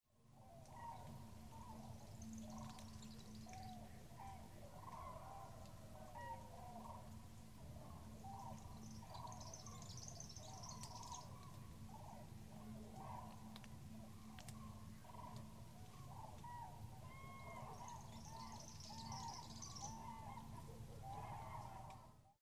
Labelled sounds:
Common Grasshopper Warbler (Locustella naevia)
- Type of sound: subsong
- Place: Akcja Siemianowka Bird Ringing Station (near Siemianowka), Podlaskie Voivodeship, Poland
- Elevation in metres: 150
- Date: 2020-09-03 05:00
- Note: Bird was singing from willows on the edge of a forest and wetland. Recorded with Wildlife Acoustics SM4